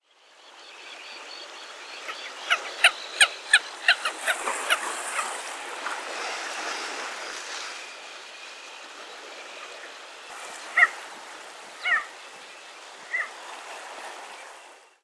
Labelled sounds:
Crested Auklet (Aethia cristatella)
- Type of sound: call
- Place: St. Paul Island, Alaska, United States
- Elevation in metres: 15
- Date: 2012-07-06 16:18
- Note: Interval shortened